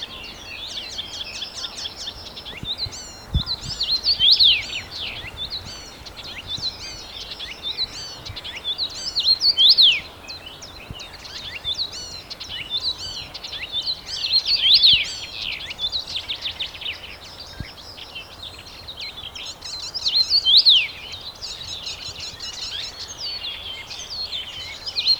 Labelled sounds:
Common Rosefinch (Carpodacus erythrinus)
- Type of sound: song